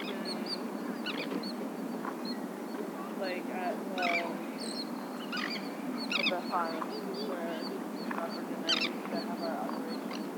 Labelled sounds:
Elegant Tern (Thalasseus elegans)
- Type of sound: call